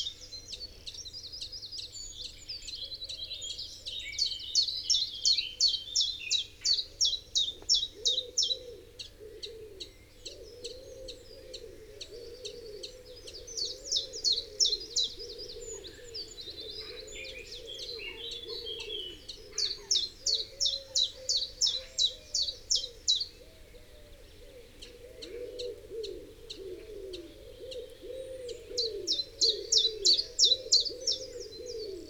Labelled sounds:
Common Chiffchaff (Phylloscopus collybita)
- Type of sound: song